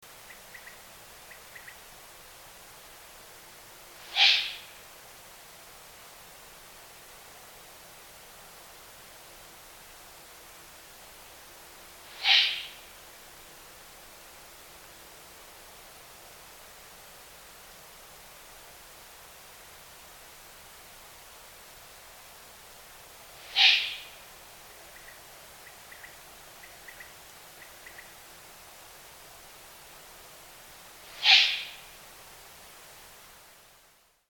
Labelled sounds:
Eurasian Eagle-Owl (Bubo bubo)
- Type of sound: begging call
- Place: Varsinais-Suomi, Finland
- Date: 2011-08-03